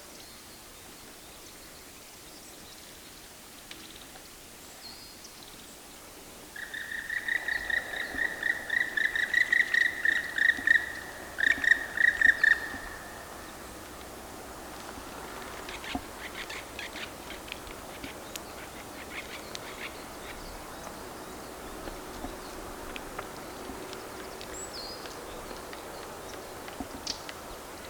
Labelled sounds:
Black Woodpecker (Dryocopus martius)